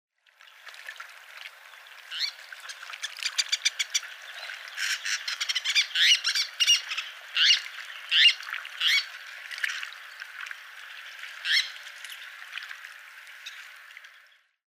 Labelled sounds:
Least Tern (Sternula antillarum)
- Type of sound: flight call
- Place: Marathon, Monroe, Florida, United States
- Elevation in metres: 0
- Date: 2013-06-13 12:38